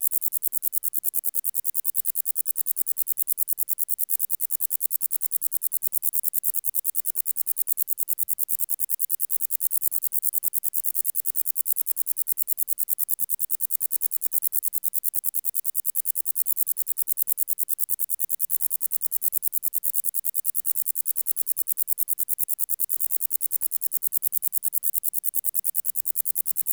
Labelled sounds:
Croatian Meadow Bush-cricket (Bicolorana kraussi)
- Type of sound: calling song